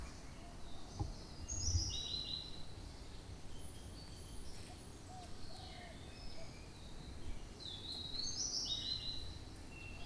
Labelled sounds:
Blue-throated Blue Flycatcher (Cyornis rubeculoides)
- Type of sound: song
- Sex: male
- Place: Protection forest, five point count on forest interior, Laos university demostration forest, Vientiane Prefecture, Laos
- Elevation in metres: 340
- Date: 2018-11-08 08:30
- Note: Male heard on forest interior perhaps from upperstory. Before identified as a C.hainanus. Actually I could not see any individual flycatcher very well because they are very shy as many other birds in Laos. It looks similar to XC418129 , could be this species? not sure. However this species has never been reported from this part of Laos. Nevertheless, the species is very vocal in the place